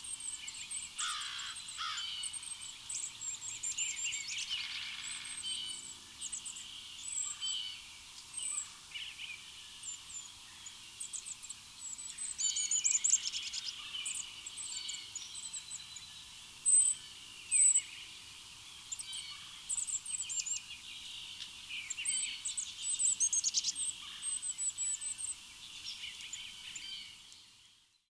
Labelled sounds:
Golden-crowned Kinglet (Regulus satrapa)
- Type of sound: call